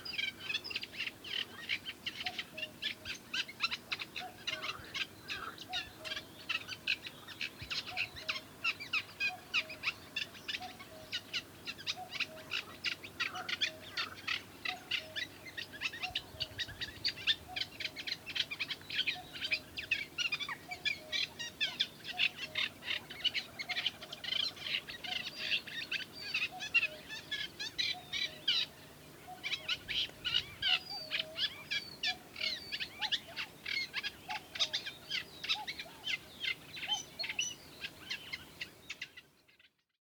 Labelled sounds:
Eurasian Reed Warbler (Acrocephalus scirpaceus)
- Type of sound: song